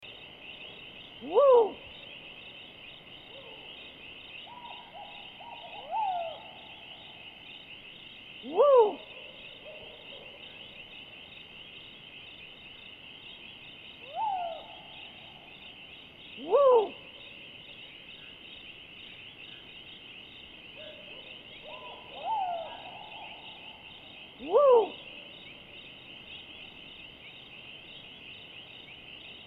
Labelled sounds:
African Wood Owl (Strix woodfordii)
- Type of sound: call, song
- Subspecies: woodfordii
- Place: Ebb & Flo area, Wilderness National Park, South Cape DC, Western Cape, South Africa
- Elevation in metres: 20
- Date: 2019-11-15 20:24